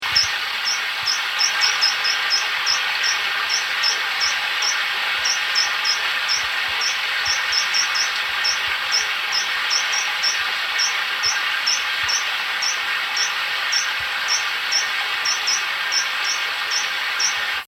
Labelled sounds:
Chestnut-headed Tesia (Cettia castaneocoronata)
- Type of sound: song
- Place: Uttaranchal Pradesh, India